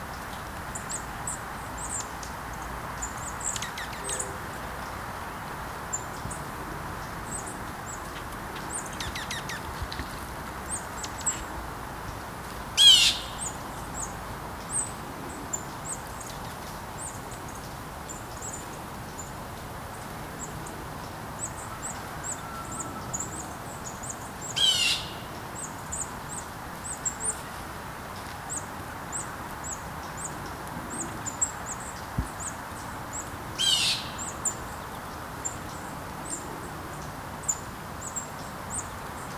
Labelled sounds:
Dark-eyed Junco (Junco hyemalis)
- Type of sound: call, subsong
- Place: Scotch Plains, Union County, New Jersey, United States
- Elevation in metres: 10
- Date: 2019-12-07 07:00